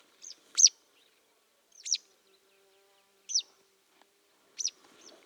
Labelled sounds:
Citrine Wagtail (Motacilla citreola)
- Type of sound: flight call
- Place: Kabansky District, Buryatiya Republits, Russian Federation
- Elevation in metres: 460
- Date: 2019-06-23 05:00